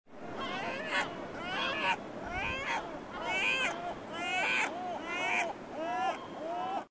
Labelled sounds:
Yellow-legged Gull (Larus michahellis)
- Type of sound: call
- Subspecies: atlantis
- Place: Montaña Clara, Lanzarote, Las Palmas, Canary Islands, Spain
- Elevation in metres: 200
- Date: 2020-02-01 04:00